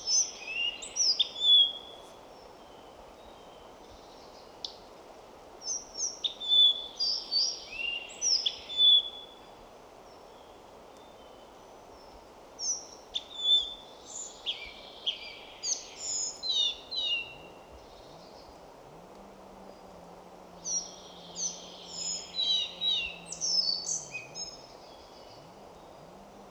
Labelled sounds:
Collared Flycatcher (Ficedula albicollis)
- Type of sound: song